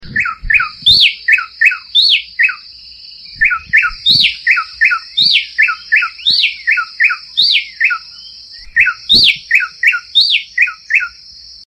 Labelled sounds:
Long-billed Wren (Cantorchilus longirostris)
- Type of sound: Song
- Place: Reserva Ecológica de Guapiaçu, RJ, Brazil
- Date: 2006-06-28 9:50